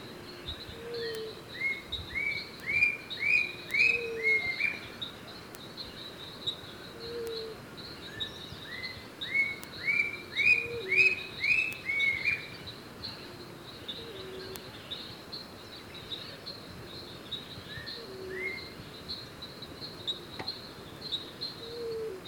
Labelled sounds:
Ochraceous Attila (Attila torridus)